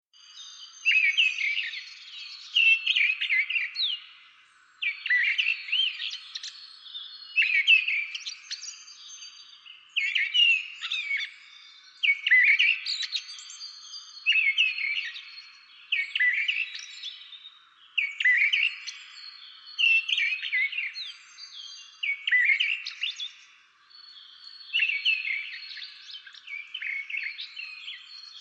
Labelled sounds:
Mistle Thrush (Turdus viscivorus)